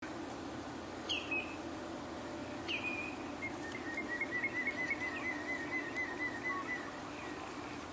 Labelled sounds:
Common Redshank (Tringa totanus)
- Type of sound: call
- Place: Oravska priehrada, Zubrohlavsky zaliv, Slovakia
- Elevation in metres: 600
- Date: 2017-06-12 21:30